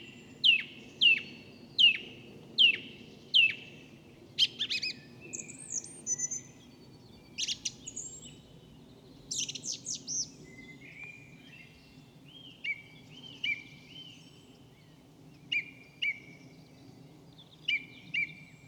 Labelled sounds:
Song Thrush (Turdus philomelos)
- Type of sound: song